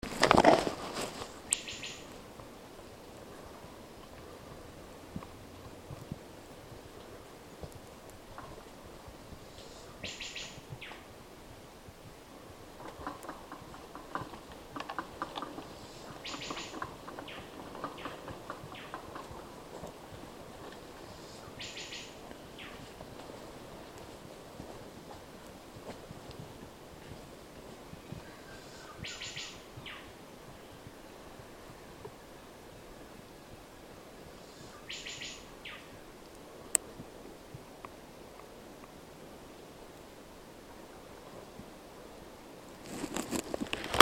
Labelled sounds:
Regent Whistler (Pachycephala schlegelii)
- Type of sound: song
- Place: Kumul Lodge, Enga province, Papua New Guinea
- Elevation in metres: 2800
- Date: 2013-10-13 18:30
- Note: The dusk song of this species here, presumably a male